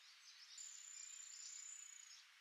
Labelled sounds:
Ochre-collared Piculet (Picumnus temminckii)
- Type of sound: song
- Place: Parque Ecologico do Tiete, Guarulhos, São Paulo, Brazil
- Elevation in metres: 750
- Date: 2016-11-10 13:30